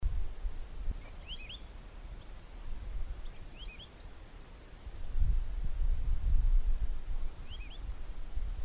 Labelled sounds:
Woodlark (Lullula arborea)
- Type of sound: call
- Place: Lagoa de Santo André - Ringing station, Portugal
- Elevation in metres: 0
- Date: 2015-10-02 10:00
- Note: Recorded between reeds area and dry low shrub area